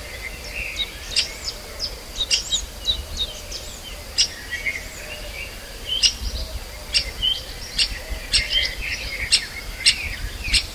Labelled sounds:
Great Spotted Woodpecker (Dendrocopos major)
- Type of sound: call